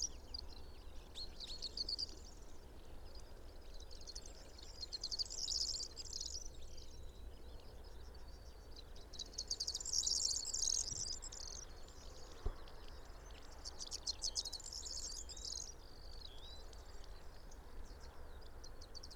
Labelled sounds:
Corn Bunting (Emberiza calandra)